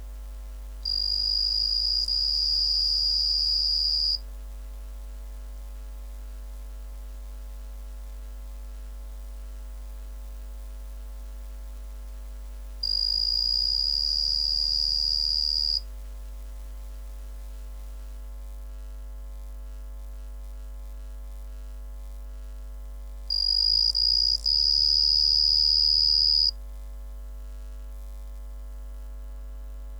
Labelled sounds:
Noctitrella plurilingua
- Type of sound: calling song
- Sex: male
- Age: adult
- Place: Nakhon Ratchasima, Khao Yai, Nam Tok Pakluai Mai (Orchid waterfall), Thailand
- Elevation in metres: 650
- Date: 1995-07-23 04:00
- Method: studio recording
- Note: Filename: 1636noct.wav; light: dark; tape no.: KW86; filter: not filtered; Einzel-m umherlaufend + -fliegend; nah + fern 1/2 ausgesteuert